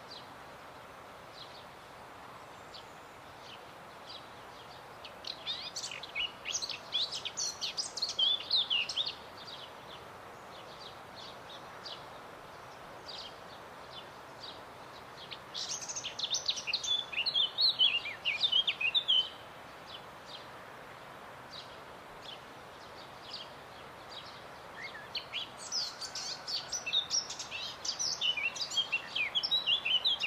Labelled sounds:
Eurasian Blackcap (Sylvia atricapilla)
- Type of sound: song